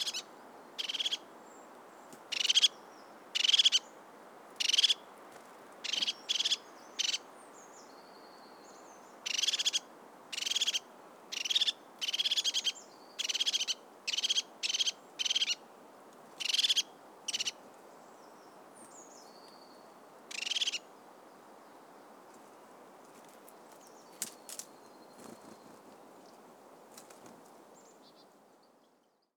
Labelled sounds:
European Crested Tit (Lophophanes cristatus)
- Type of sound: alarm call